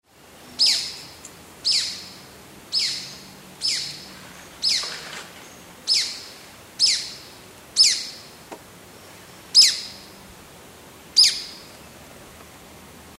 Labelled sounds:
Golden-crowned Flycatcher (Myiodynastes chrysocephalus)
- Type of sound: song
- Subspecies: minor
- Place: Unknown road, Santa Rosa de Cabal, Risaralda, Colombia
- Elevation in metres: 2100
- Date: 2018-08-22 11:00